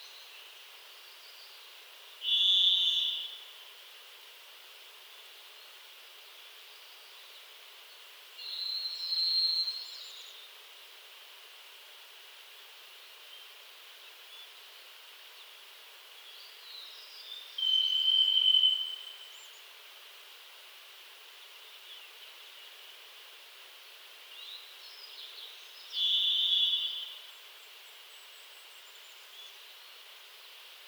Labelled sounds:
Varied Thrush (Ixoreus naevius)
- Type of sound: song